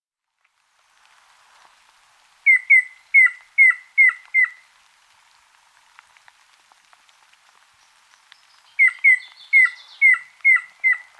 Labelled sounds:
Cajamarca Antpitta (Grallaria cajamarcae)
- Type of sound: song
- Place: Celendin, Cajamarca, Peru
- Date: 2008-01-08 16:30
- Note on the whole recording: ID certainty 100%. (Archiv. tape 527 side A track 197 seq. A)